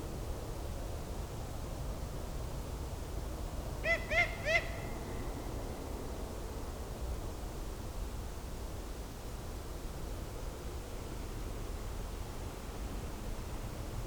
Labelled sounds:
Eurasian Eagle-Owl (Bubo bubo)
- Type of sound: alarm call